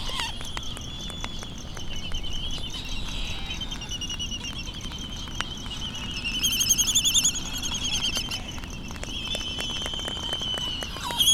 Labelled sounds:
Laysan Albatross (Phoebastria immutabilis)